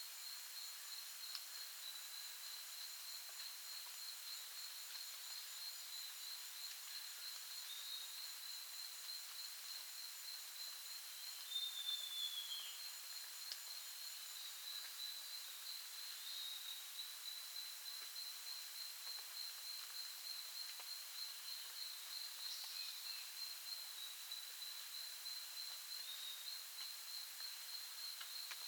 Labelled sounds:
Southern Chestnut-tailed Antbird (Sciaphylax hemimelaena)